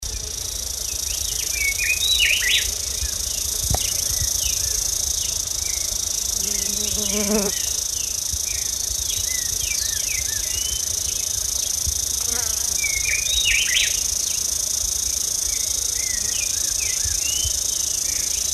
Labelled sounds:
Speckle-breasted Wren (Pheugopedius sclateri)
- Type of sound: song
- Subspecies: sclateri
- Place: Zamora-Chinchipe: SE Zumba: turnoff to Chito on La Chonta - El Chorro road, Ecuador
- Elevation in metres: 1150
- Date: 2003-02-08